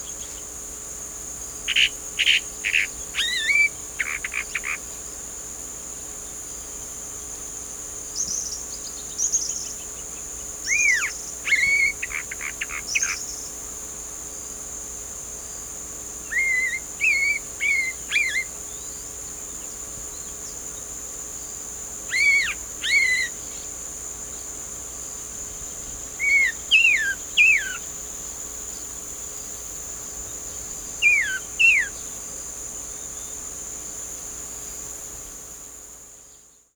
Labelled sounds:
Chalk-browed Mockingbird (Mimus saturninus)
- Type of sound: song